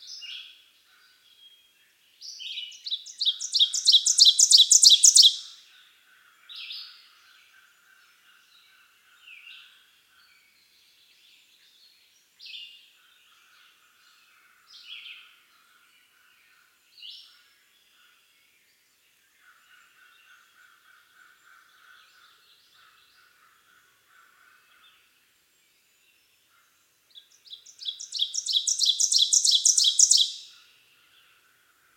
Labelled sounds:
Ovenbird (Seiurus aurocapilla)
- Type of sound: song